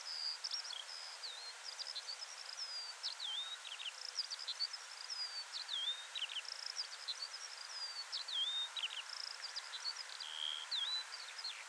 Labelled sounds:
Eurasian Skylark (Alauda arvensis)
- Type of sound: song